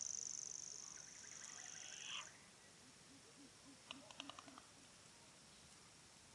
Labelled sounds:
Short-eared Owl (Asio flammeus)
- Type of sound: flight call, song, wing-clapping
- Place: Lawki Swamp, Biebrza NP, Gm. Trzcianne, moniecki, podlaskie, Poland
- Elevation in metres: 100
- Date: 2020-05-22 2:10
- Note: 3 kinds of sounds in short moment: wing-clapping, bububu & contact